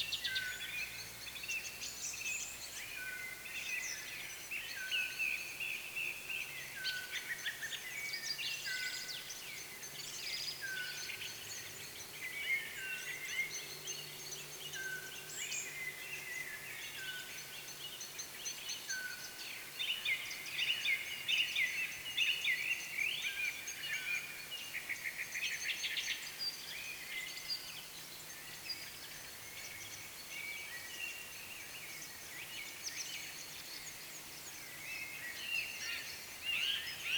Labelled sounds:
Eurasian Pygmy Owl (Glaucidium passerinum)
- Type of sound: song